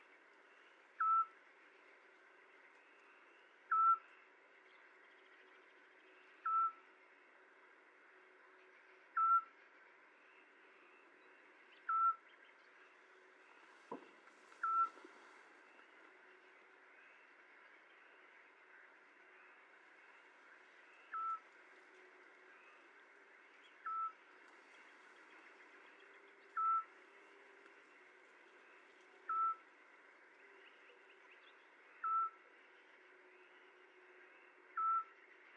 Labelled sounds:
Eurasian Scops Owl (Otus scops)
- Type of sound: song
- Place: Arles, Bouches-du-Rhône, Provence-Alpes-Côte d'Azur, France
- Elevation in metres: 0
- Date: 2021-05-18 23:00